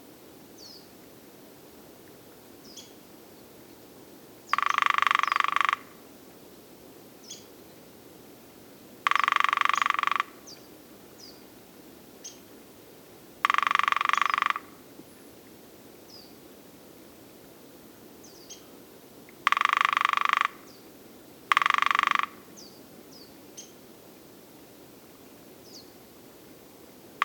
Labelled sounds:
Ladder-backed Woodpecker (Dryobates scalaris)